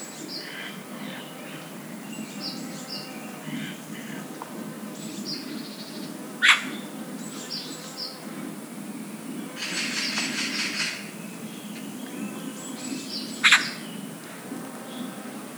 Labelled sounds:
Oriental Magpie (Pica serica)
- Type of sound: call